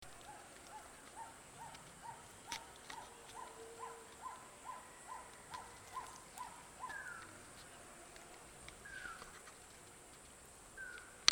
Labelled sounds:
Black-tailed Trogon (Trogon melanurus)
- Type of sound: song
- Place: Colosó, Sucre, Colombia
- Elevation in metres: 170
- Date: 2017-02-25 09:30